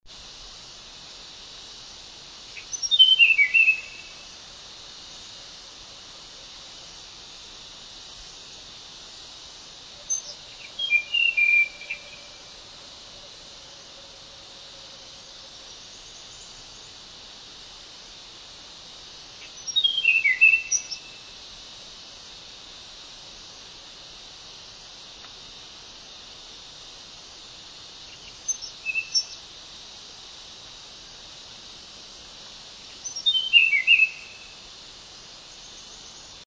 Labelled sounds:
Mangrove Blue Flycatcher (Cyornis rufigastra)
- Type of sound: song
- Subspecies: philippinensis
- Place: Camiguin Sur, Philippines
- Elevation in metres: 500
- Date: 2010-04-23 09:39